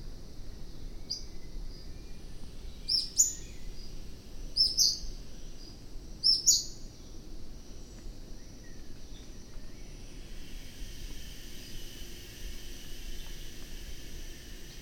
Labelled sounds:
Yellow-olive Flatbill (Tolmomyias sulphurescens)